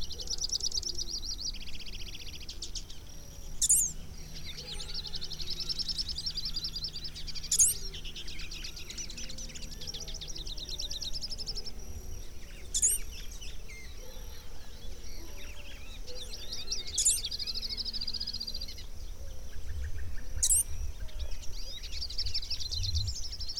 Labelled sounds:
Hooded Siskin (Spinus magellanicus)
- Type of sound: song